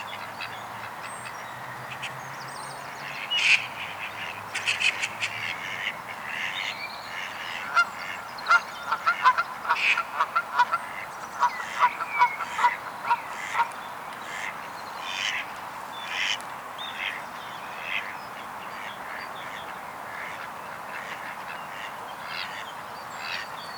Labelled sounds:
Mallard (Anas platyrhynchos)
- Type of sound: call